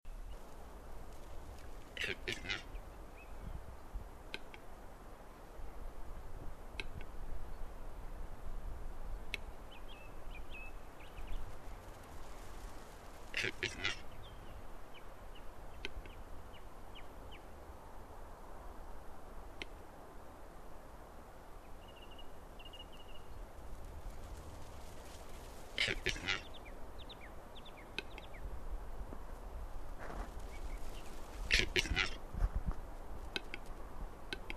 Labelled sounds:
Western Capercaillie (Tetrao urogallus)
- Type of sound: call
- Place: Feldberg, Schwarzwald (Blackwood Forest), Germany
- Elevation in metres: 1360
- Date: 2009-04-25
- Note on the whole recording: Male Capercaillie acting as I was a rival, first about 50 metres away coming closer and closer and finally attacking me hitting my microphone with its bill. Being hit has never been such a pleasure before! Continuation: XC33388